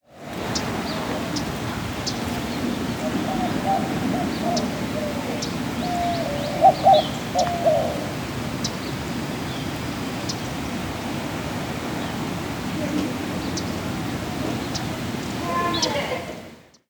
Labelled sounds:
Belding's Yellowthroat (Geothlypis beldingi)
- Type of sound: call
- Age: adult
- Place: Todos Santos, La Paz, Baja California Sur, Mexico
- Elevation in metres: 20
- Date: 2023-02-21 8:09
- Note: Foraging bird moving through waist high bushes near the coast